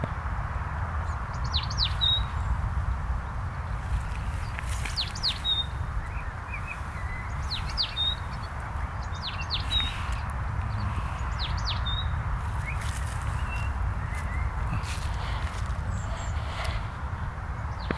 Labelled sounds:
Rufous-naped Tit (Periparus rufonuchalis)
- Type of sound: call
- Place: Tashkent, Tashkent Region, Uzbekistan
- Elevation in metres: 480
- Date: 2022-01-12 10:30